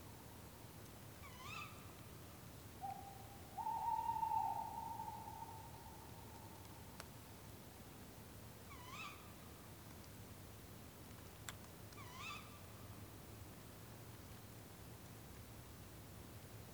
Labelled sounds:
Tawny Owl (Strix aluco)